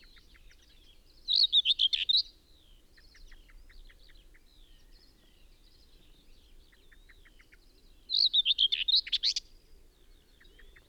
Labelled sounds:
Common Whitethroat (Curruca communis)
- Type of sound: song